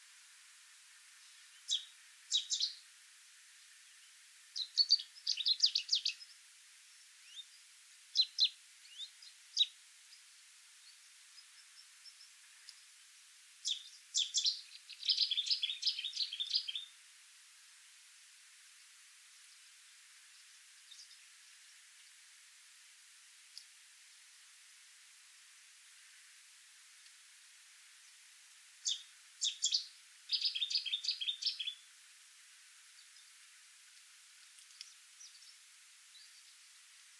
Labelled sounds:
Cetti's Warbler (Cettia cetti)
- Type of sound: song